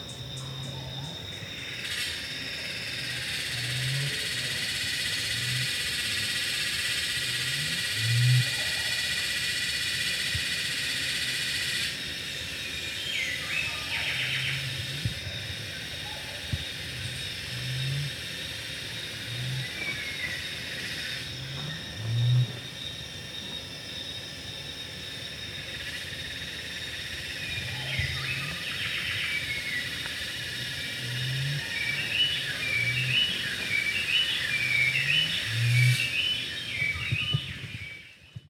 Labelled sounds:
Great Curassow (Crax rubra)
- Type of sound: song